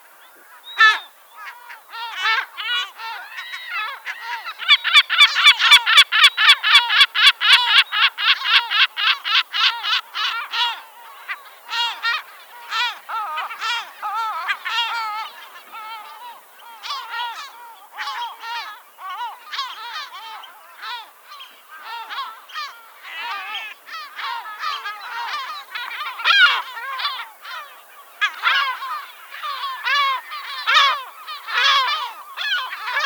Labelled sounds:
Lesser Black-backed Gull (Larus fuscus)